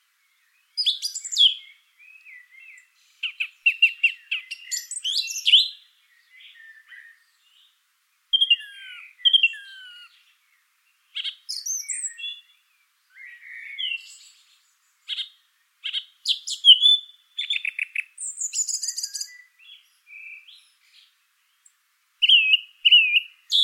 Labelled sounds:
Song Thrush (Turdus philomelos)
- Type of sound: song